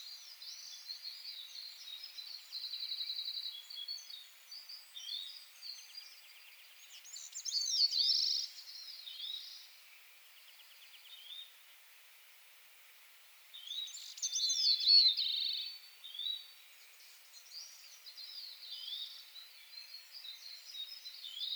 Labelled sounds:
Bicknell's Thrush (Catharus bicknelli)
- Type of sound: song